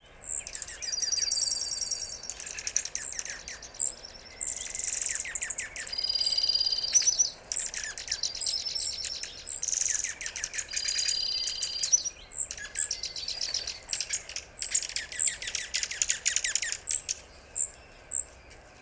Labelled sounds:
Dark-eyed Junco (Junco hyemalis)
- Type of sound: call, flight call
- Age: adult
- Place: Toronto, Toronto Division, Ontario, Canada
- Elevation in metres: 120
- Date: 2021-04-07 09:00
- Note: A few Juncos behaving aggressively towards each other. Homemade parabolic with EM272s